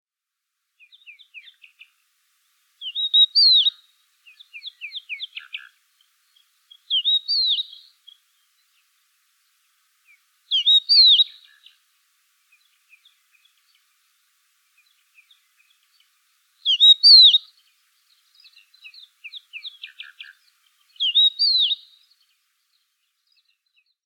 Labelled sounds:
Rufous-naped Lark (Mirafra africana)
- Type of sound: call
- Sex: male
- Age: adult
- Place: City of Matlosana (near Hartbeesfontein), Southern DC, North West, South Africa
- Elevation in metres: 1500
- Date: 2021-12-19 15:00
- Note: Calling from top of dead tree. Slightly different call to normal